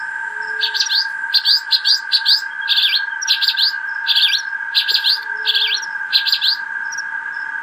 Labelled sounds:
Silver-beaked Tanager (Ramphocelus carbo)
- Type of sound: song
- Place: Britânia, Goiás, Brazil
- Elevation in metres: 280
- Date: 2019-10-05 5:44